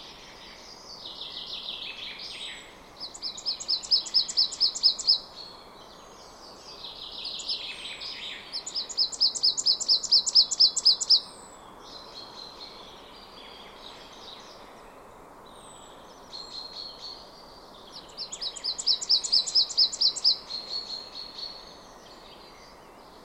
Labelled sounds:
Coal Tit (Periparus ater)
- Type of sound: song